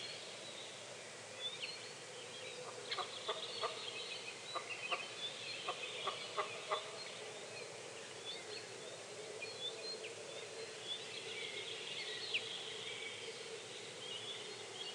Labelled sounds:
Western Capercaillie (Tetrao urogallus)
- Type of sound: call